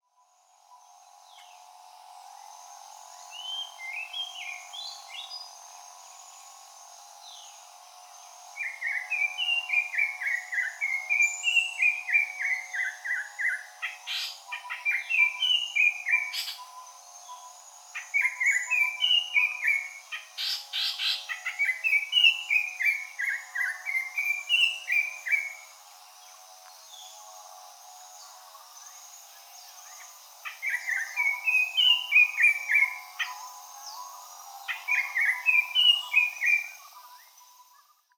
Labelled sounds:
Ochraceous Bulbul (Alophoixus ochraceus)
- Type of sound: duet
- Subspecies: sacculatus
- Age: adult
- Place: Fraser's Hill (Bishop Trail), Pahang, Malaysia
- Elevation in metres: 1300
- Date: 2023-05-11 10:30